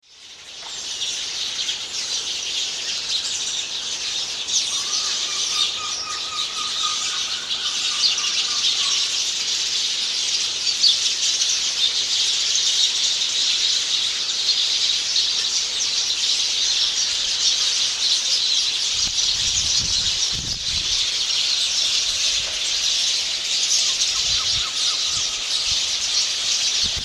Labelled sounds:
House Sparrow (Passer domesticus)
- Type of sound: call, flock
- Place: Vila Praia de Âncora, Caminha, Viana do Castelo, Portugal
- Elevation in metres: 150
- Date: 2023-07-16 20:31